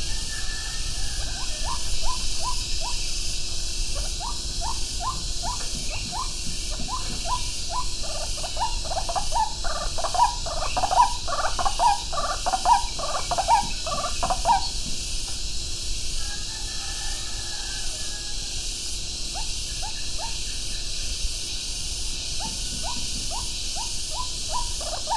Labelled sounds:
White-breasted Waterhen (Amaurornis phoenicurus)
- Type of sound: song